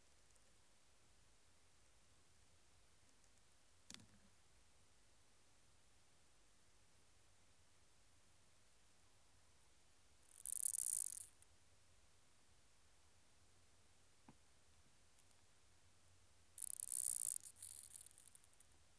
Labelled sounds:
Stripe-winged Grasshopper (Stenobothrus lineatus)